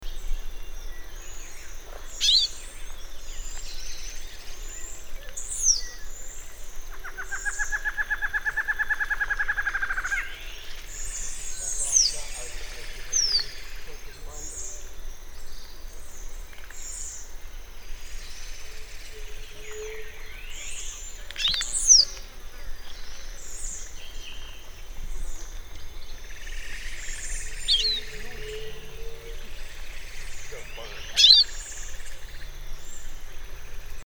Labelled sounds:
Black-headed Siskin (Spinus notatus)
- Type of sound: call
- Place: Eco Finca Luna del Puente, Santa Cruz de Yojoa, Departamento de Cortés, Honduras
- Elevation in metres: 650
- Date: 2019-07-04 08:14